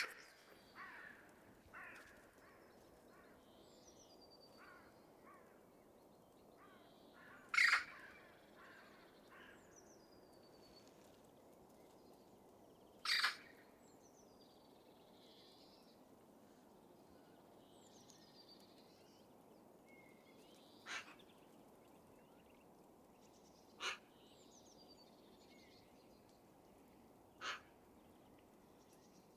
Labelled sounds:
Eurasian Magpie (Pica pica)